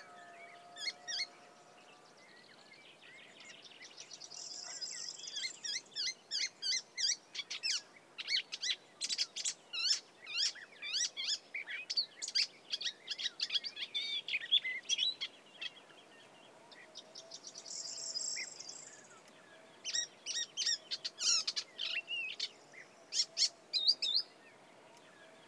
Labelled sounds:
Icterine Warbler (Hippolais icterina)
- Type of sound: song